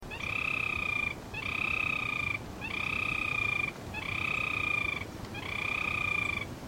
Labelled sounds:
Pale-bellied Tapaculo (Scytalopus griseicollis)
- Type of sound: trills
- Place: Rio Oirá, frontera con Colombia, Apure, Venezuela
- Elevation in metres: 2350
- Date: 1986-01-02